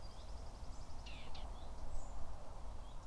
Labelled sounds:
Dartford Warbler (Curruca undata)
- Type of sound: call
- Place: Acres Down, New Forest, Hampshire, England, United Kingdom
- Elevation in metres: 60
- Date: 2021-05-31 05:30